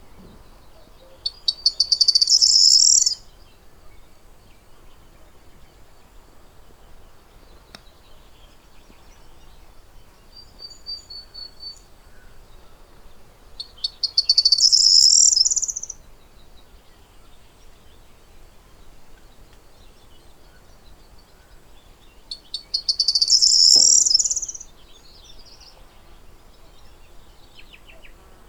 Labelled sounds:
Corn Bunting (Emberiza calandra)
- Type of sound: song
- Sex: male
- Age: adult
- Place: Etang d'Assay (near Assay), Indre-et-Loire, Centre-Val de Loire, France
- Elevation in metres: 40
- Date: 2023-05-26 11:00